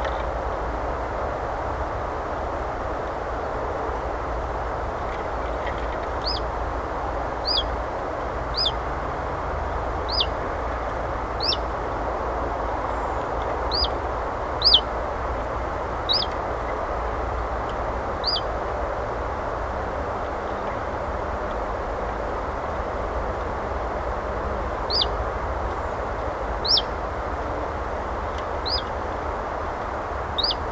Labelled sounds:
Common Chiffchaff (Phylloscopus collybita)
- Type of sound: call